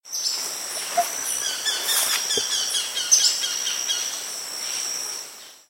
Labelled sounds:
Bat Falcon (Falco rufigularis)
- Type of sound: song
- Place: Roura, Beauséjour, French Guiana
- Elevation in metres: 110
- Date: 2019-10-06 16:00